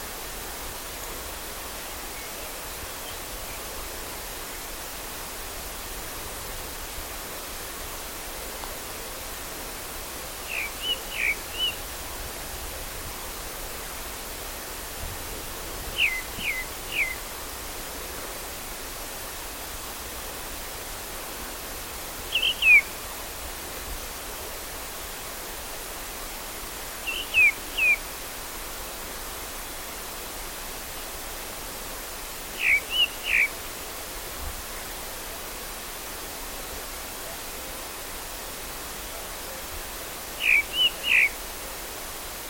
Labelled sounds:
Kessler's Thrush (Turdus kessleri)
- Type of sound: song